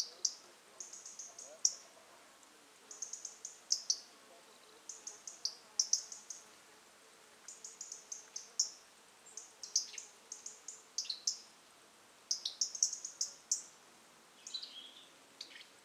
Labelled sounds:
European Robin (Erithacus rubecula)
- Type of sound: call